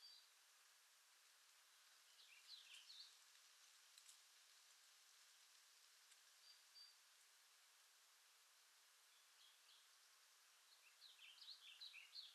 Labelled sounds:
Warbling Vireo (Vireo gilvus)
- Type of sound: song